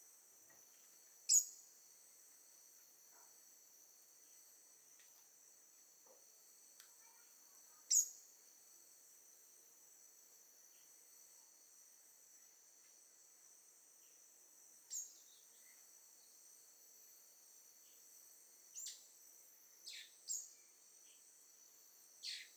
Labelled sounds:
Edwards's Fig Parrot (Psittaculirostris edwardsii)